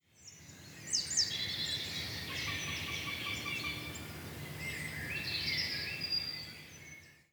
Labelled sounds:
Northern Goshawk (Accipiter gentilis)
- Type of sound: call, chattering call
- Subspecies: gentilis
- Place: Naturpark Stromberg-Heuchelberg, Baden-Württemberg, Germany
- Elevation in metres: 400
- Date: 2020-04-10 19:46